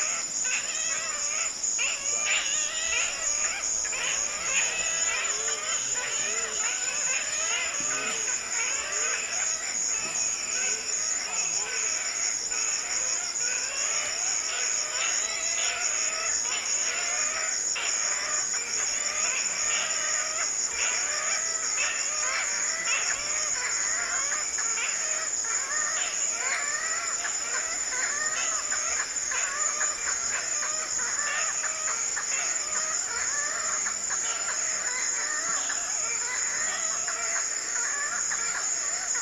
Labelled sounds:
Isabelline Bush-hen (Amaurornis isabellina)
- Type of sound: call
- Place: Tangkoko Nature Reserve, Sulawesi, Indonesia
- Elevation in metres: 10
- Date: 2013-09-20 16:30